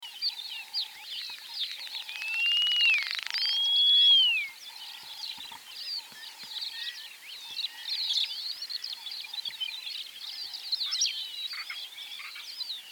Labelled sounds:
Cape Clapper Lark (Mirafra apiata)
- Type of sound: song
- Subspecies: marjoriae
- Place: Aloe Canyons area, Swellendam Local Municipality, Overberg District Municipality, Western Cape, South Africa
- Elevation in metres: 90
- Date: 2019-11-18 05:34